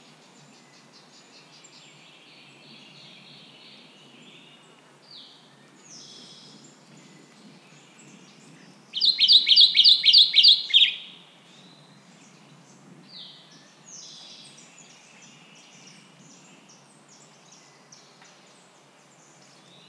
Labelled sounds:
Kentucky Warbler (Geothlypis formosa)
- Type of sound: song